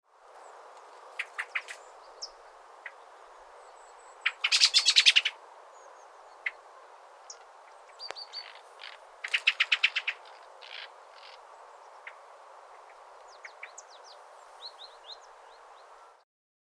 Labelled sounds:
Common Blackbird (Turdus merula)
- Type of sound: alarm call, call
- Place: Mława (near Mlawa), Mława County, Masovian Voivodeship, Poland
- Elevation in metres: 140
- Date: 2016-11-13 08:30